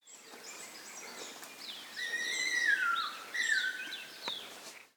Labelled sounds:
Cuckoo Roller (Leptosomus discolor)
- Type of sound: call
- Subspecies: gracilis
- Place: above Mvouni, Grand Comoro, Comoros
- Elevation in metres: 1300
- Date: 2012-11-08 07:00